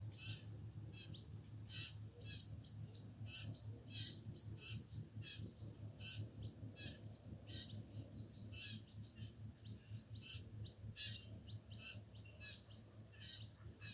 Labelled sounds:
Eurasian Reed Warbler (Acrocephalus scirpaceus)
- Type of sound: begging call
- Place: Stockholm, Stockholm Municipality, Stockholms län, Sweden
- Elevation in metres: 10
- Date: 2022-07-24 08:00